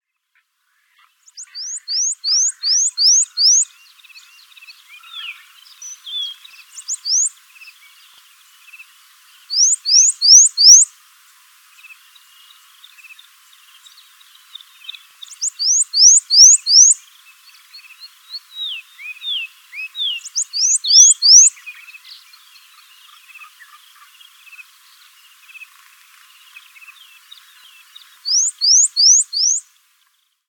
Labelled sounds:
Cape Penduline Tit (Anthoscopus minutus)
- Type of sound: call
- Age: adult
- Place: Maquassi Hills Local Municipality (near Witpoort), Southern DC, North West, South Africa
- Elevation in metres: 1400
- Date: 2020-12-18 06:30
- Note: Calling while flitting from bush to bush